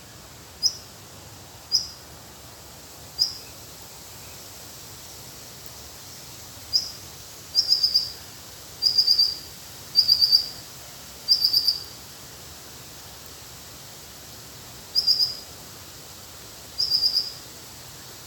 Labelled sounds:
White-throated Honeyeater (Melithreptus albogularis)
- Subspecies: inopinatus
- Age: adult
- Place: Chermside Hills Reserve (near Chermside West), Brisbane City, Queensland, Australia
- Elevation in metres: 40
- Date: 2020-09-19 10:29